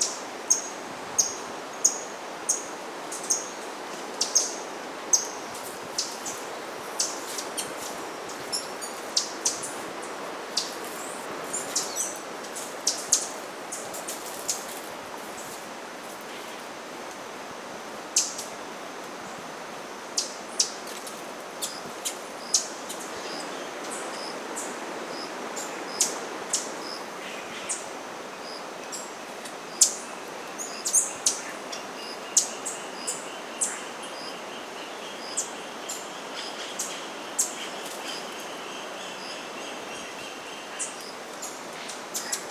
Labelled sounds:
Paradise Tanager (Tangara chilensis)
- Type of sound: call